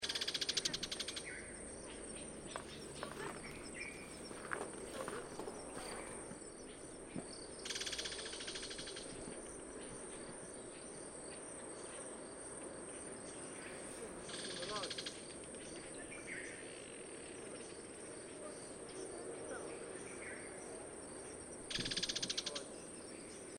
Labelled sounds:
Grey-headed Kingfisher (Halcyon leucocephala)
- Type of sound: call
- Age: adult
- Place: رجال المع, Ragal Almaa, Aseer Province, Saudi Arabia
- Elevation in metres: 950
- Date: 2022-08-21 15:30